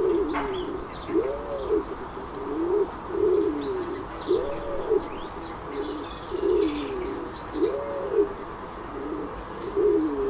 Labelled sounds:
Common Wood Pigeon (Columba palumbus)